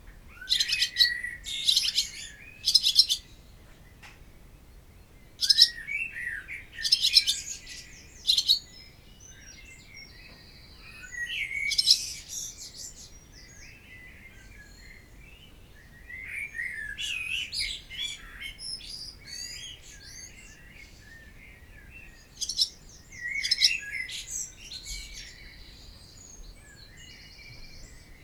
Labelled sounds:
Barn Swallow (Hirundo rustica)
- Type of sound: song